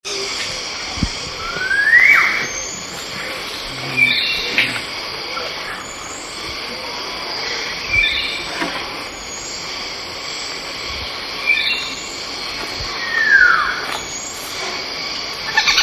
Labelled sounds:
Ashy Woodpecker (Mulleripicus fulvus)
- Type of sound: call, song
- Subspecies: fulvus
- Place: Dumoga Bone National Park, Sulawesi, Indonesia
- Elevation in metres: 1300
- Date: 1989-07-20 10:30